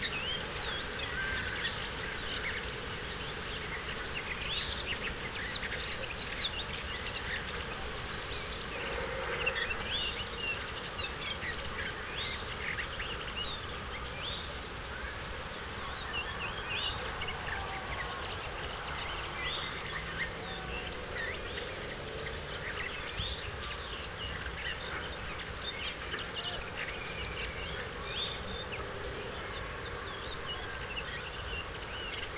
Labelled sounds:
Redwing (Turdus iliacus)
- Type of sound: subsong